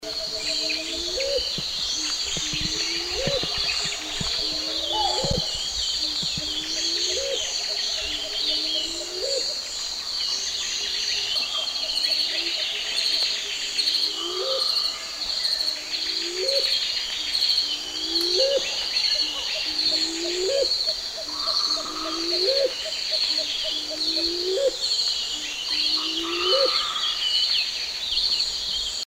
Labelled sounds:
Malagasy Turtle Dove (Nesoenas picturatus)
- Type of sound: call
- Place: Berenty Reserve, Toliara Prov., Madagascar
- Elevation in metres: 160
- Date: 2013-12-11 08:30